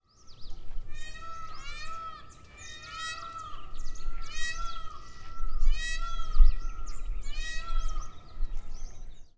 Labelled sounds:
Indian Peafowl (Pavo cristatus)
- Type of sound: call, song
- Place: Hyderabad, Hyderabad, Telangana, India
- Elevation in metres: 500
- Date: 2020-02-28 08:00
- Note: Open forest, scrub